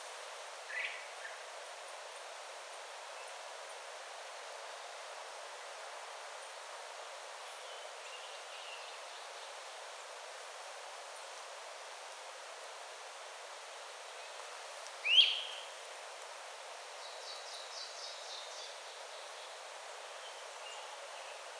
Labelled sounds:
Great Crested Flycatcher (Myiarchus crinitus)
- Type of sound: call
- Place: Moose Hill Wildlife Sanctuary, Sharon, Norfolk County, Massachusetts, United States
- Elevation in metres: 110
- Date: 2019-05-09 08:30